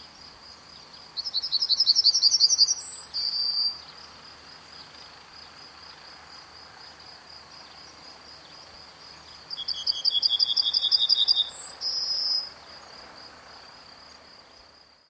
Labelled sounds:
Yellowhammer (Emberiza citrinella)
- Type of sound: song